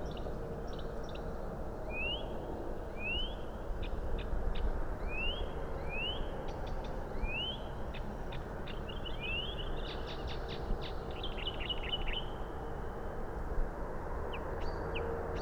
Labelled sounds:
Blyth's Reed Warbler (Acrocephalus dumetorum)
- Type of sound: song